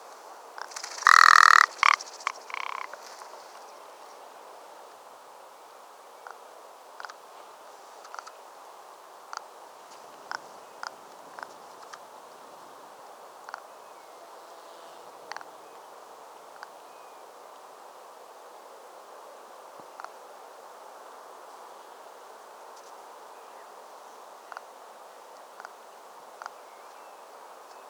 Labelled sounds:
Rock Ptarmigan (Lagopus muta)
- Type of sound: alarm call, call, flight call, song
- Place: Arnarstapi, Iceland
- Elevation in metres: 30
- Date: 2018-08-14 08:00